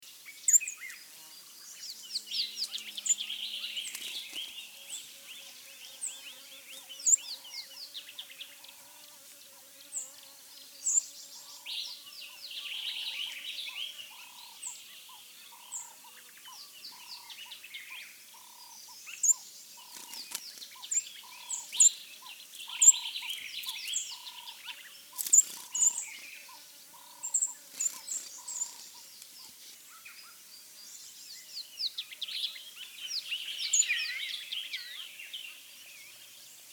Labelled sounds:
Pink-throated Twinspot (Hypargos margaritatus)
- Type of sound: call
- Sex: female, male
- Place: Mkhuze Game Reserve, Kwazulu-Natal, South Africa
- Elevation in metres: 120
- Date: 2019-11-06 07:53